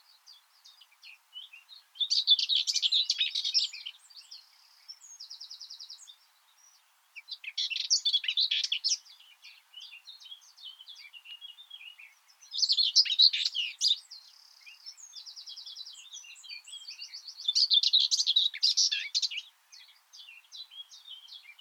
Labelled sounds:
Common Whitethroat (Curruca communis)
- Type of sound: song